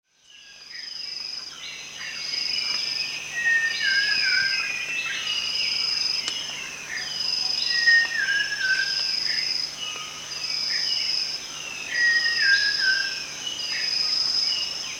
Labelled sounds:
Rufous-tailed Shama (Copsychus pyrropygus)
- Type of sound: song
- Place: Borneo Rainforest Lodge, Danum Valley, Sabah, Borneo, Malaysia
- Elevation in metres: 240